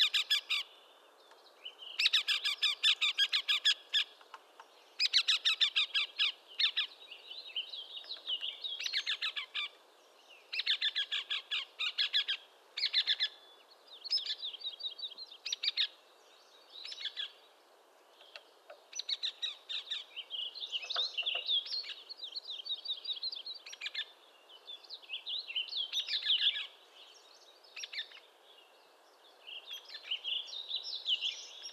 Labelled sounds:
Hairy Woodpecker (Leuconotopicus villosus)
- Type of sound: alarm call